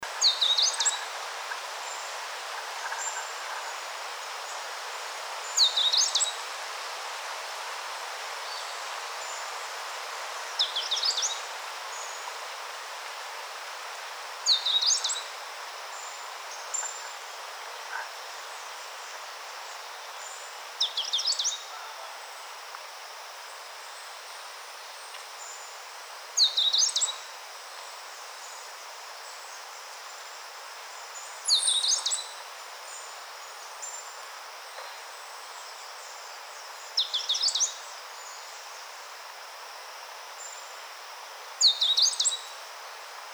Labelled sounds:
Sulawesi Myzomela (Myzomela chloroptera)
- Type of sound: song
- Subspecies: chloroptera
- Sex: male
- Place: Sulawesi, Lore Lindu, Danau Tambing, Indonesia
- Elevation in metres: 1700
- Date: 2014-09-30 17:14
- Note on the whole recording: Singing from high in the canopy. Two cuts joined together